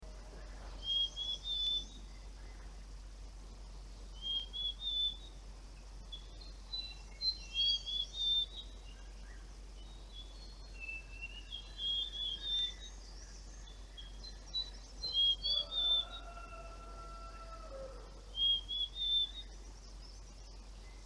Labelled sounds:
Large Niltava (Niltava grandis)
- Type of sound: song
- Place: Loleygaon, West Bengal, India
- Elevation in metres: 1700
- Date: 2018-04-15 05:00